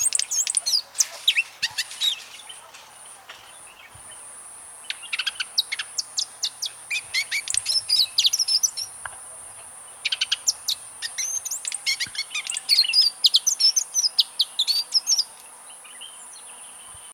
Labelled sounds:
Marico Sunbird (Cinnyris mariquensis)
- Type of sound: song
- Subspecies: osiris
- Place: Buduluk, Oromia, Ethiopia
- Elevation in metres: 1500
- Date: 2015-12-21